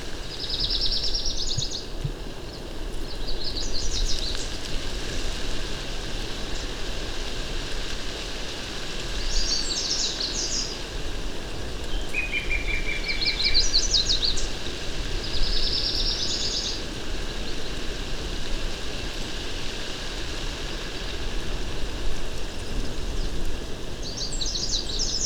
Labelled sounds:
Lucy's Warbler (Leiothlypis luciae)